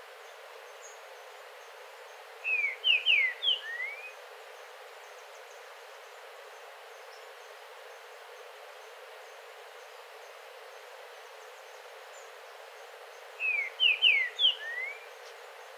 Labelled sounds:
Green-winged Saltator (Saltator similis)
- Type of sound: song